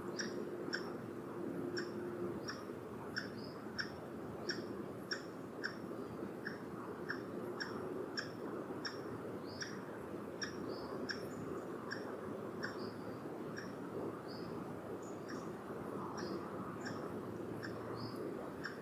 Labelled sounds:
Grey-headed Woodpecker (Picus canus)